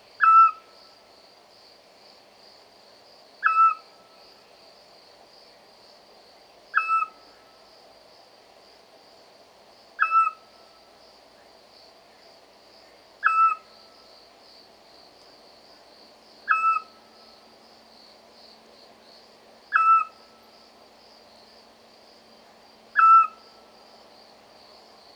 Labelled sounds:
Eurasian Scops Owl (Otus scops)
- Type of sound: song